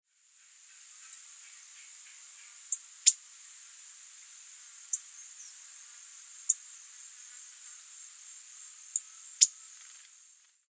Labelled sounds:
Black-faced Tanager (Schistochlamys melanopis)
- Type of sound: call
- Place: Estancia Caparu, Santa Cruz, Bolivia
- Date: 2006-10-26